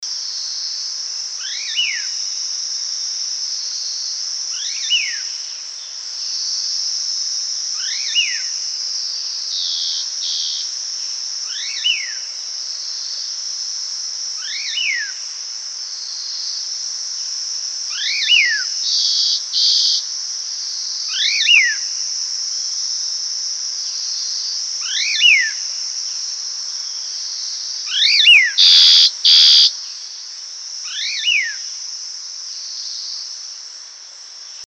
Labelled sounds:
Scaly Laughingthrush (Trochalopteron subunicolor)
- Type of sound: song
- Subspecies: subunicolor
- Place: Yonkola Highway at 2200m, Bhutan
- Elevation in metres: 2200
- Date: 2019-11-16 10:08
- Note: Assumed to be this species